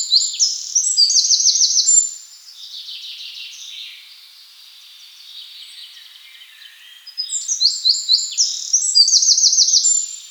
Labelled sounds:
Eurasian Wren (Troglodytes troglodytes)
- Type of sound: song